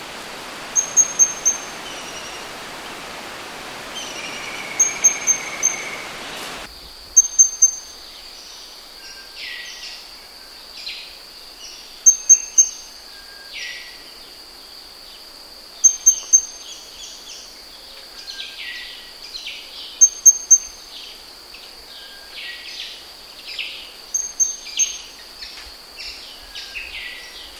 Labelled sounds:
Damar Flycatcher (Ficedula henrici)